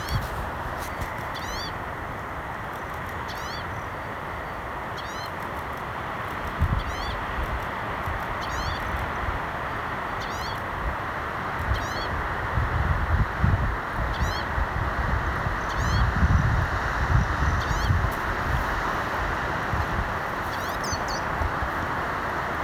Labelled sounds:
Green-tailed Towhee (Pipilo chlorurus)
- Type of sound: call
- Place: Rocky Mountain National Park, Larimer Co., Colorado, United States
- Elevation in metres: 3600
- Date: 2019-05-24 12:50
- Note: Montane habitat on Bitter Brush and bolders. Regular dchew call until the end there was a chit chit